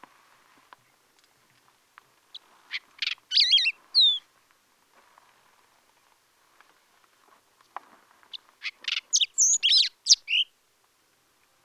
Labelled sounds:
Sabota Lark (Calendulauda sabota)
- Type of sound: song